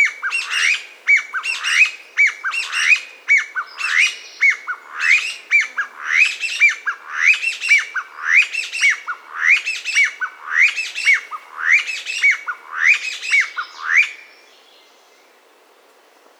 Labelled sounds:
Chinese Bamboo Partridge (Bambusicola thoracicus)